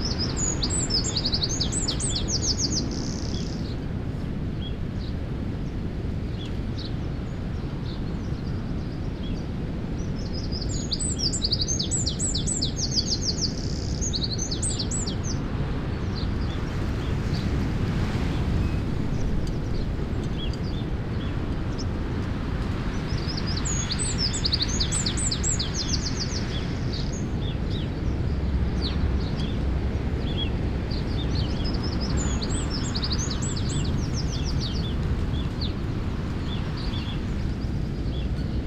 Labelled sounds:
Eurasian Wren (Troglodytes troglodytes)
- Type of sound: song